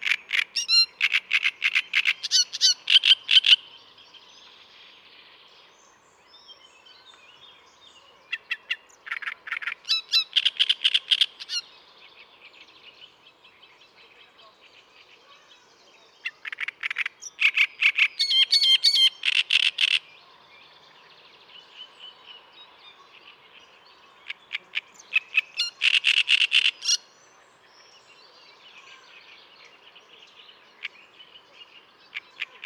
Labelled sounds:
Great Reed Warbler (Acrocephalus arundinaceus)
- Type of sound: song